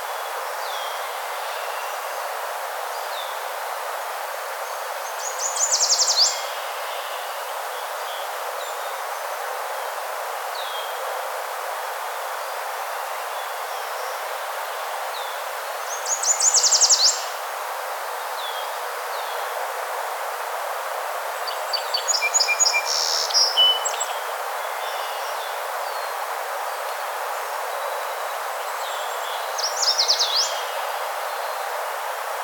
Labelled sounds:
American Yellow Warbler (Setophaga aestiva)
- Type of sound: song